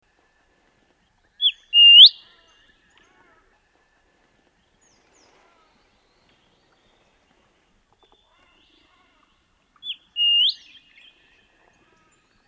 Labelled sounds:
Southern Scrub Robin (Drymodes brunneopygia)
- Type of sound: song
- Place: Gluepot, South Australia, Australia
- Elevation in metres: 70
- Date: 2016-01-16 07:00
- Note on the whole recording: Songs from a bird near the ground in an area of fairly short, dense mallee